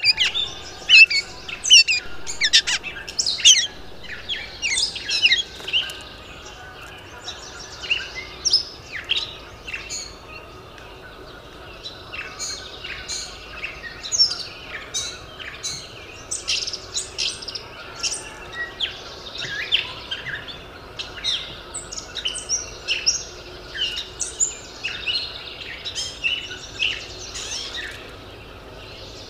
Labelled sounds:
Grey Catbird (Dumetella carolinensis)